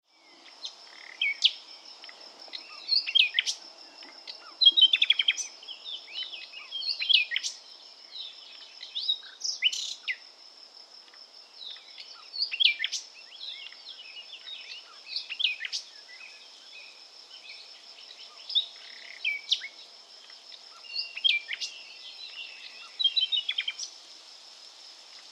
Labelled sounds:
Common Nightingale (Luscinia megarhynchos)
- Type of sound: song
- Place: A Lama longa, Feces de Abaixo, Verín, Galicia, Spain
- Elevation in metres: 380
- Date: 2022-05-13 19:00